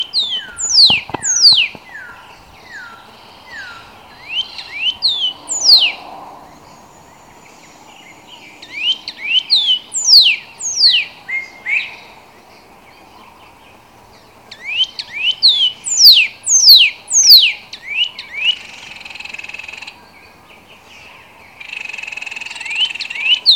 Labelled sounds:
Vermilion Cardinal (Cardinalis phoeniceus)
- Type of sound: song
- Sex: female
- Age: adult
- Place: Taratara, Venezuela
- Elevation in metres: 40
- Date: 2020-07-08 11:00
- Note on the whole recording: Una hembra entonaba su canto, Lo grabe para ver si habían diferencias entre sexos